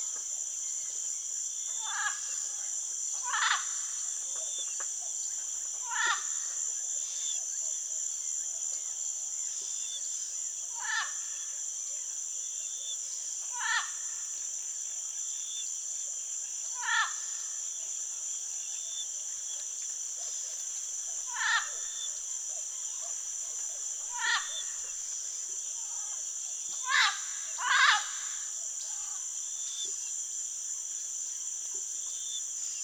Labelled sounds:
Yellow-headed Amazon (Amazona oratrix)
- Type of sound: duet, song
- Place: Plan de San Luis, Matías Romero Avendaño Municipality, Oaxaca, Mexico
- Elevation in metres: 60
- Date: 2023-11-12 07:29